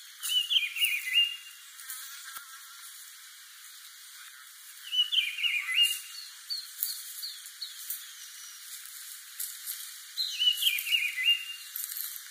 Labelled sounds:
Rufous-browed Peppershrike (Cyclarhis gujanensis)
- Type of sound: song
- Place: Cristalino Jungle Lodge, MT, Brazil
- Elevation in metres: 260
- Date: 2017-08-17 09:30